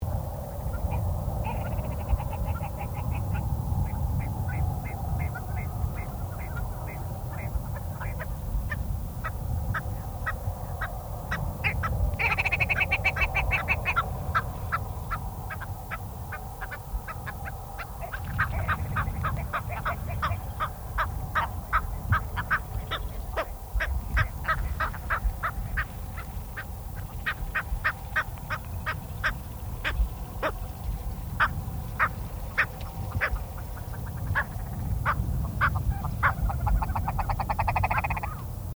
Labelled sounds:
Willow Ptarmigan (Lagopus lagopus)
- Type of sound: call, flight call
- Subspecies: scotica
- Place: Blanchland, County Durham, England, United Kingdom
- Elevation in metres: 480
- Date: 2022-03-01 16:00